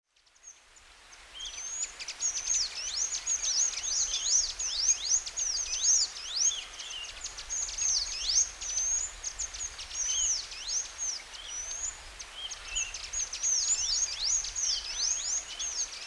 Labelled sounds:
Small Minivet (Pericrocotus cinnamomeus)
- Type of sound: song
- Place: Tmat Boey, Preah Vihear Province, Cambodia
- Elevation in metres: 100